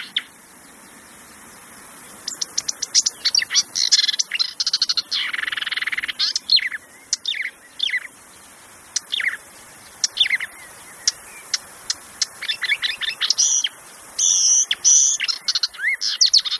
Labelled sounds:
Marsh Warbler (Acrocephalus palustris)
- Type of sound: song